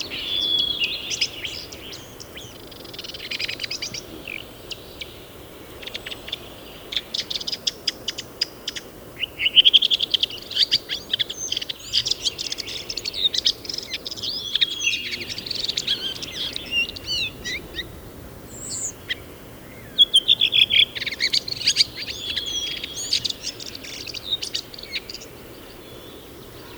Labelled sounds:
Red-backed Shrike (Lanius collurio)